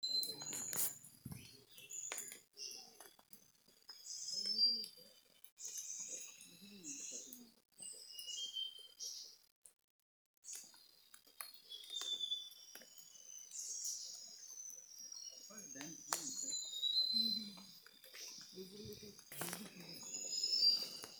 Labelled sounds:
Mountain Tailorbird (Phyllergates cucullatus)
- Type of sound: song
- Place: Bukit Fraser, Pahang, Peninsular Malaysia, Malaysia
- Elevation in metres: 1300
- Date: 2019-05-30 08:00